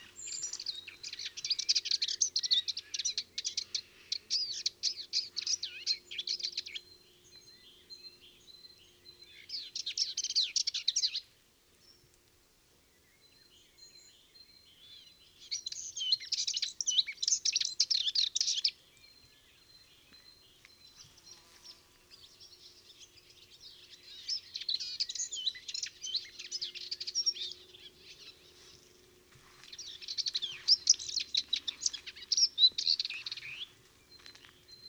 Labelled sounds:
Eastern Subalpine Warbler (Curruca cantillans)
- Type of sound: song
- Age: adult
- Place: Arrondissement de Prades (near Arboussols), Pyrénées-Orientales, Occitanie, France
- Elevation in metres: 550
- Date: 2021-03-28 09:46